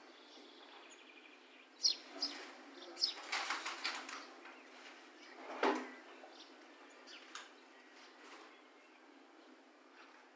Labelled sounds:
House Sparrow (Passer domesticus)